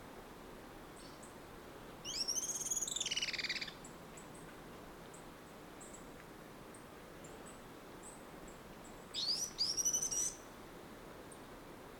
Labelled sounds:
White-banded Tyrannulet (Mecocerculus stictopterus)
- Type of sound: song
- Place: Colomi (near Corani - Pampa), Chapare, Departamento de Cochabamba, Bolivia
- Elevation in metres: 2900
- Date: 2021-04-08 15:07
- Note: in a mixed species feeding group